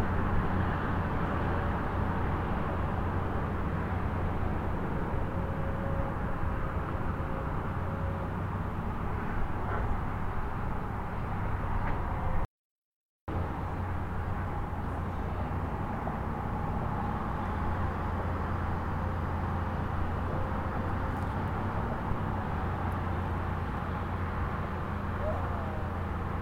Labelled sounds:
Yellow-crowned Night Heron (Nyctanassa violacea)
- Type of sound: call